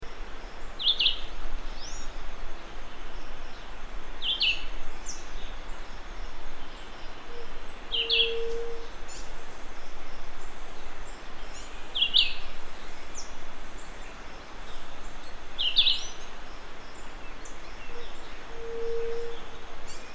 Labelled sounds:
Chivi Vireo (Vireo chivi)
- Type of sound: song
- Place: Waldenor (West REGUA), RJ, Brazil
- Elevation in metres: 300
- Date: 2014-09-27 09:45
- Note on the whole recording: Bird in trees near abandoned farm field amid larger intact forest in protected mountain valley